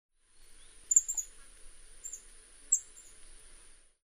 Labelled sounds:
African Pygmy Kingfisher (Ispidina picta)
- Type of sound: call
- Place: Ebekawopa (Abrafo)--"stingless bee center" forest patch, Ghana
- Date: 2022-03-23 10:00